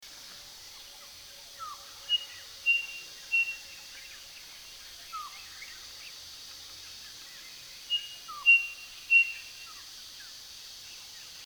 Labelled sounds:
Chinspot Batis (Batis molitor)
- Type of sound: song
- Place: Dzalanyama Forest Reserve, Lilongwe, Central Region, Malawi
- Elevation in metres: 1200
- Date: 2023-09-25